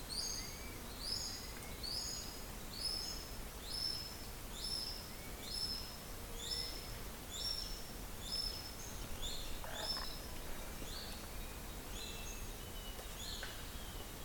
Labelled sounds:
White Hawk (Pseudastur albicollis)